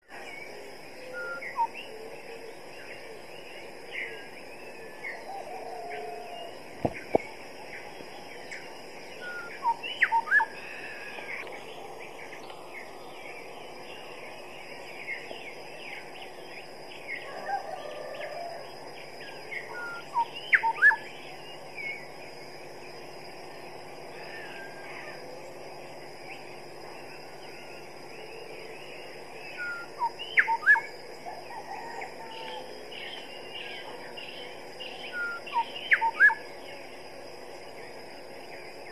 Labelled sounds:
Black-bellied Wren (Pheugopedius fasciatoventris)
- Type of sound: song
- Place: Cuesta Piedra, Bugaba, Chiriqui, Panama
- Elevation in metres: 950
- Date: 2010-03-08 08:00